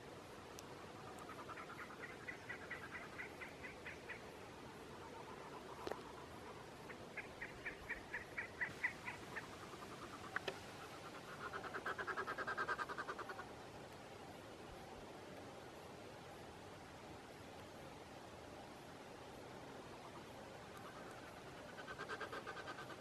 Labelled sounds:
Noble Snipe (Gallinago nobilis)
- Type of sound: call, song
- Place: V/Bellavista Sibundoy, Putumayo, Colombia
- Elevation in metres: 2500
- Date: 2015-06-03 18:30
- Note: Flight observed . Two individuals in a swamp near paramo